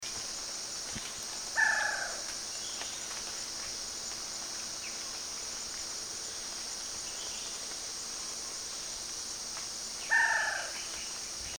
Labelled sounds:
Malayan Banded Pitta (Hydrornis irena)
- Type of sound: call
- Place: Pahang; Deerland, Malaysia
- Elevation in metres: 35
- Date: 2009-11-14 08:15
- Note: Bird not seen so sex not determined. In mature tall lowland forest